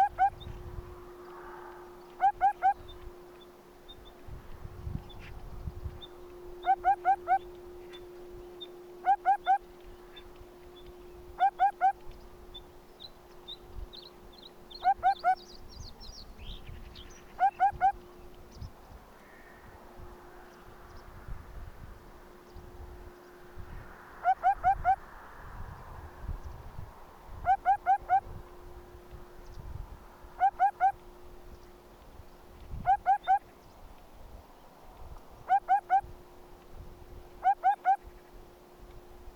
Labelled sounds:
Eurasian Hoopoe (Upupa epops)